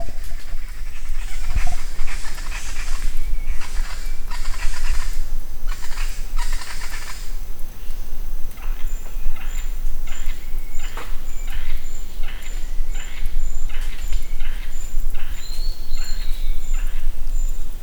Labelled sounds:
White-headed Wren (Campylorhynchus albobrunneus)
- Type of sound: song
- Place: Sinai, Darién Province, Panama
- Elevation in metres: 60
- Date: 2019-02-12 09:31